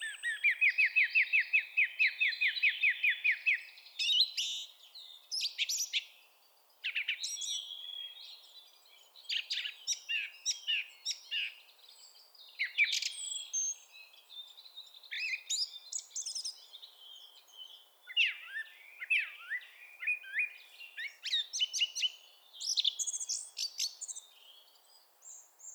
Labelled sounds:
Song Thrush (Turdus philomelos)
- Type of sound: song